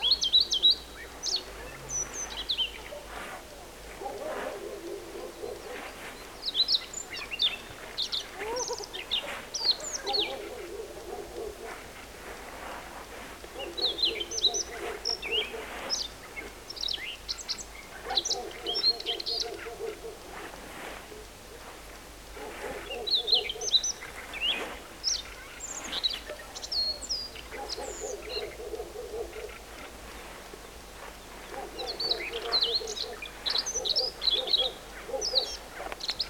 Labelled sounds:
Siberian Rubythroat (Calliope calliope)
- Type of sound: song